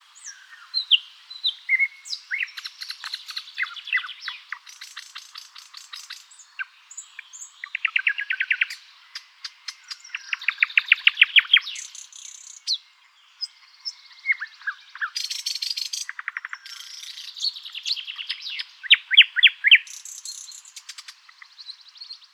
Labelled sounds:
Thrush Nightingale (Luscinia luscinia)
- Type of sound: song
- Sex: male
- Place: Teliţa, Comuna Frecăței, Județul Tulcea, Romania
- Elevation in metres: 170
- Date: 2014-05-05 12:30